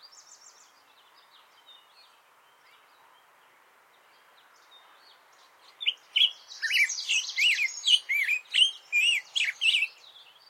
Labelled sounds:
Black-headed Grosbeak (Pheucticus melanocephalus)
- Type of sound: song